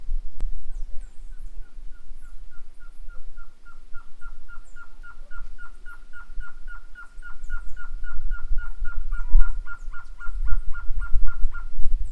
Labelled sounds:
Surucua Trogon (Trogon surrucura)
- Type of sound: song
- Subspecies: aurantius
- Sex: male
- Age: adult
- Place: Resende, Rio de Janeiro, Brazil
- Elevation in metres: 800
- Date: 2021-09-23 10:10